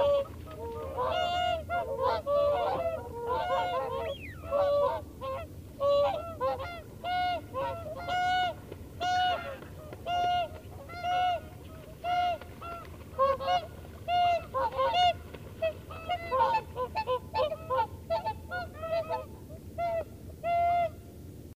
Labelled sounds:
Whooper Swan (Cygnus cygnus)
- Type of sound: call